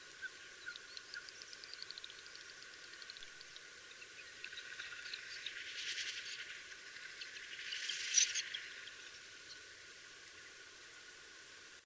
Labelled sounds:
Great Snipe (Gallinago media)
- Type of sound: song